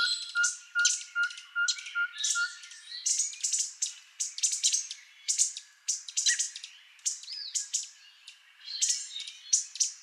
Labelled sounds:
Colima Pygmy Owl (Glaucidium palmarum)
- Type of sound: song